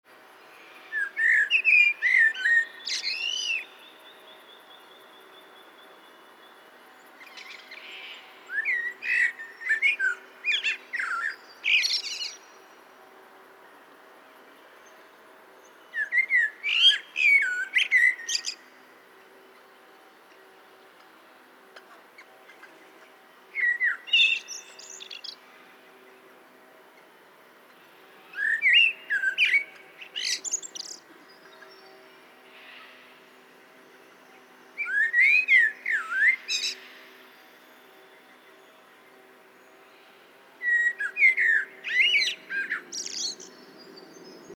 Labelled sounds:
Common Blackbird (Turdus merula)
- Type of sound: song
- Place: Sherbrooke Forest, Belgrave, Victoria, Australia
- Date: 2012-01-01 10:35